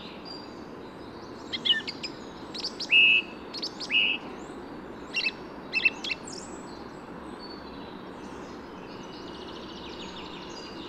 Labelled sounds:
Song Thrush (Turdus philomelos)
- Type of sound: song